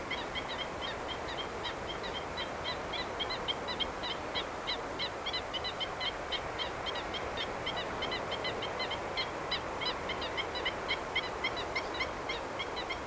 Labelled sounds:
Black-winged Stilt (Himantopus himantopus)
- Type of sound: nocturnal flight call